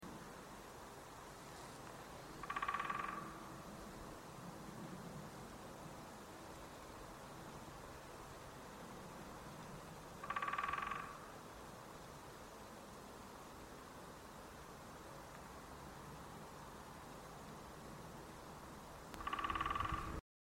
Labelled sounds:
Great Spotted Woodpecker (Dendrocopos major)
- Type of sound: drumming
- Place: Königstuhl Heidelberg, Germany
- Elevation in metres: 550
- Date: 2018-12-30 10:25